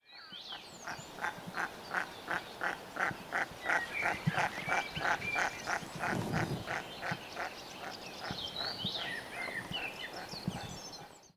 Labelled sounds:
Common Merganser (Mergus merganser)
- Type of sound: flight call
- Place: Salinõmme, Hiiumaa vald, Hiiu maakond, Estonia
- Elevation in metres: 10
- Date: 2020-05-25 08:00